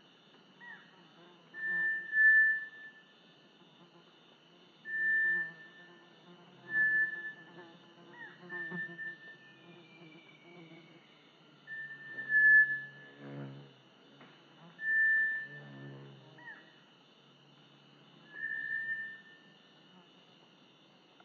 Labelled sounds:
Cinereous Tinamou (Crypturellus cinereus)
- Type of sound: song